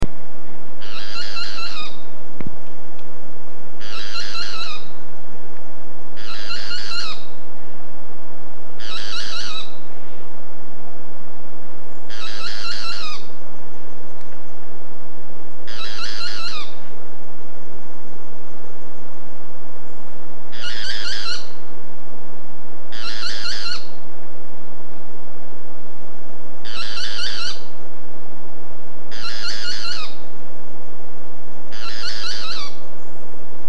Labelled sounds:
Boat-billed Flycatcher (Megarynchus pitangua)
- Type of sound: call
- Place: Reserva Ecológica de Guapiaçu, RJ, Brazil
- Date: 2007-06-12 10:15